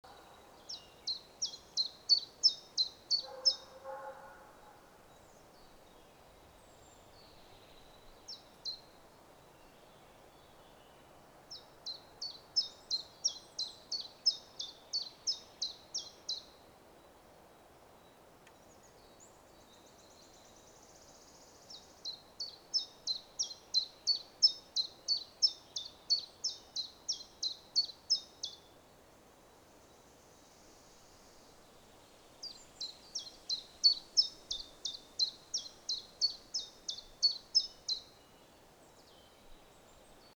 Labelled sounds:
Common Chiffchaff (Phylloscopus collybita)
- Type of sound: song
- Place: Inowłódz, Dolina Pilicy, Poland
- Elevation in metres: 180
- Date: 2012-05-04 13:14